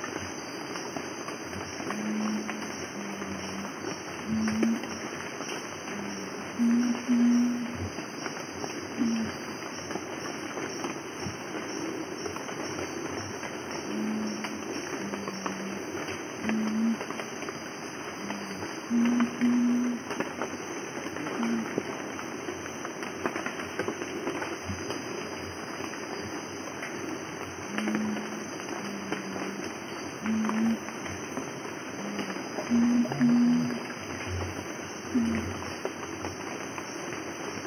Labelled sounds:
Nocturnal Curassow (Nothocrax urumutum)
- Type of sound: song